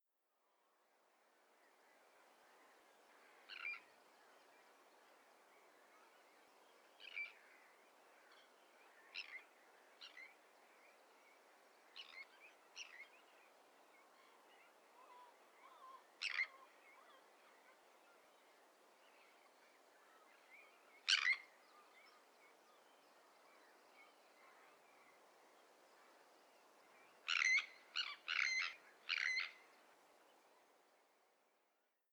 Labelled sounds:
Sandwich Tern (Thalasseus sandvicensis)
- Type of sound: flight call
- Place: Oosterend Terschelling, Terschelling, Friesland, Netherlands
- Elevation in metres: 0
- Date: 2017-05-13 07:30